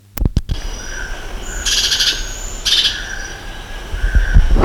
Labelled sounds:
Chestnut-backed Antbird (Poliocrania exsul)
- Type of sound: call
- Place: Bilsa Research Station, Ecuador
- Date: 2002-10-10 09:48
- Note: Perch height <1 m. Distance to mike: 10 m. single burst of alarm calls by single bird; no response to pbk of this call. Habitat: Evergreen foothill forest. Ref: EC06A034